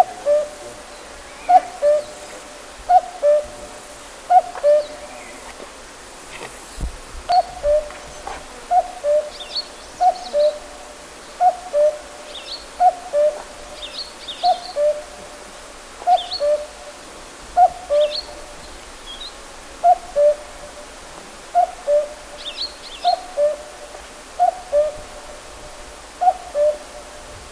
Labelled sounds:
Common Cuckoo (Cuculus canorus)
- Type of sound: song